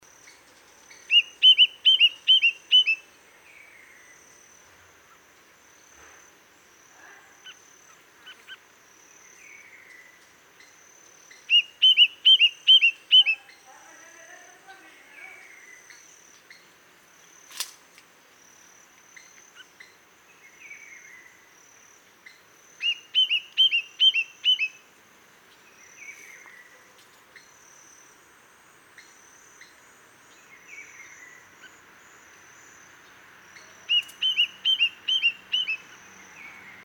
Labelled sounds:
Willis's Antbird (Cercomacroides laeta)
- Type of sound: song
- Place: Presidente Figueiredo. Lages Ecological Park, Brazil
- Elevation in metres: 120
- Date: 2004-08-01 10:07
- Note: edge of secondary growth - pair present